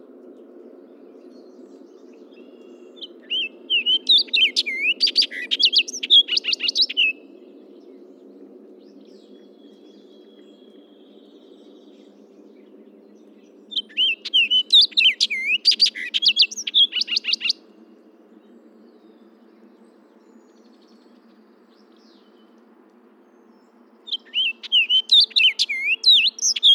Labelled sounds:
Orchard Oriole (Icterus spurius)
- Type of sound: song